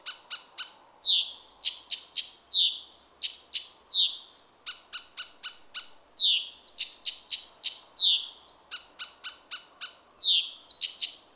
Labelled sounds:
Blyth's Reed Warbler (Acrocephalus dumetorum)